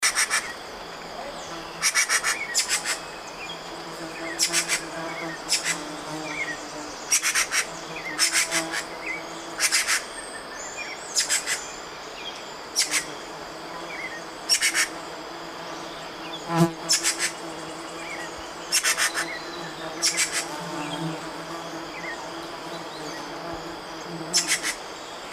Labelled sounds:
Band-backed Wren (Campylorhynchus zonatus)
- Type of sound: call
- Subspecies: costaricensis
- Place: Reserva El Copal, Cartago, Costa Rica
- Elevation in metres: 1000
- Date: 2011-08-13 07:30